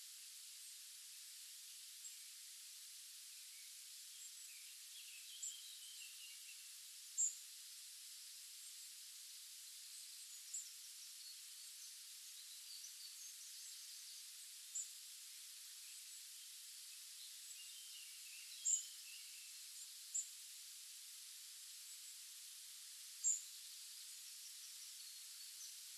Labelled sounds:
Eurasian Wren (Troglodytes troglodytes)
- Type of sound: begging call